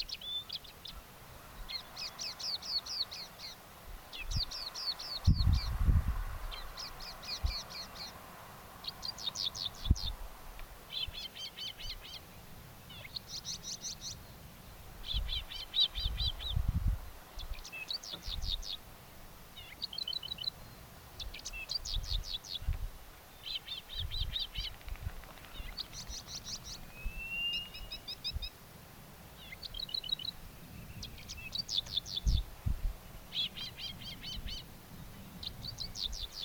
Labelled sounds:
Melodious Lark (Mirafra cheniana)
- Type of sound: call